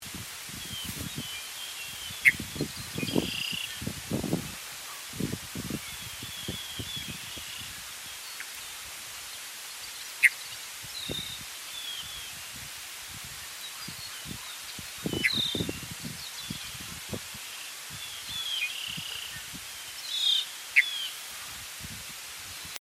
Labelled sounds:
Western Meadowlark (Sturnella neglecta)
- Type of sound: call
- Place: Benton (near Burlington), Des Moines County, Iowa, United States
- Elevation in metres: 220
- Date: 2019-04-04 18:30
- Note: About 50ft away on a power line near farm fields